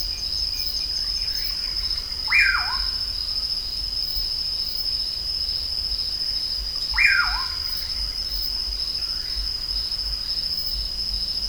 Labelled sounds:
Pauraque (Nyctidromus albicollis)
- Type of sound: song